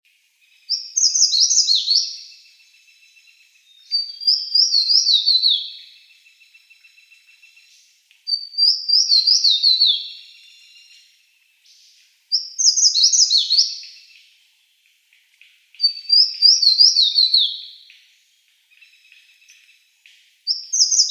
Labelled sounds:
Limestone Leaf Warbler (Phylloscopus calciatilis)
- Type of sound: song
- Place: Cuc Phuong National Park, Vietnam
- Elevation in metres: 500
- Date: 2010-03-19